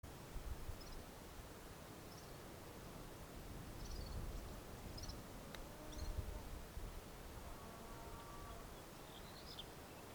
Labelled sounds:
Red-fronted Serin (Serinus pusillus)
- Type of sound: call, flight call
- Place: Lerik, Ardabil Province, Azerbaijan
- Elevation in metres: 2200
- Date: 2019-04-07 17:00